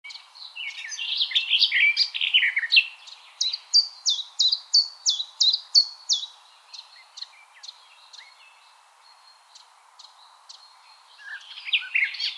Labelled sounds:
Garden Warbler (Sylvia borin)
- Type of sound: song
- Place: Augsburg - Siebentischwald - at a path, Germany
- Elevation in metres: 495
- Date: 2011-07-04
- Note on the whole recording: Near a path on bushes in a mixed forest